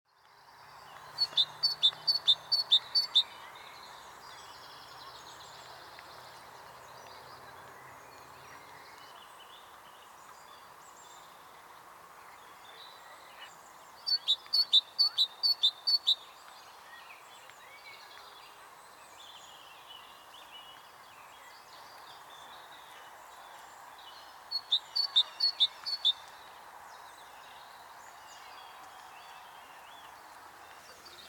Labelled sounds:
Great Tit (Parus major)
- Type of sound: song
- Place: Dommelplantsoen, Eindhoven, Noord-Brabant, Netherlands
- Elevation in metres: 20
- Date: 2022-04-18 19:06